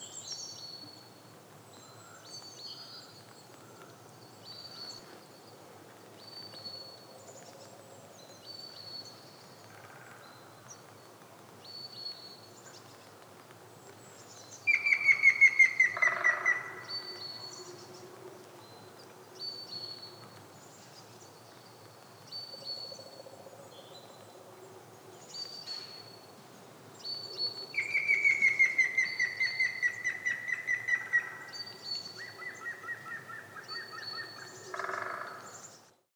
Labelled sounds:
Grey-headed Woodpecker (Picus canus)
- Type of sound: song